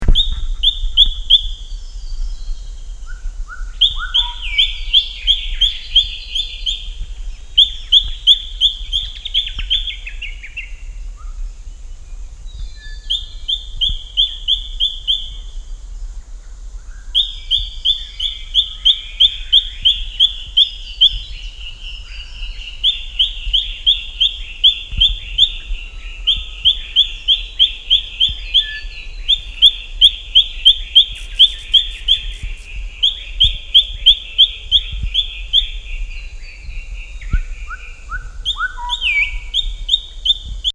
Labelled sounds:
White-throated Treecreeper (Cormobates leucophaea)
- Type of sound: song
- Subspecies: minor
- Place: Australia Kaban, QLD, Australia
- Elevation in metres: 950
- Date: 2011-12-06 7:00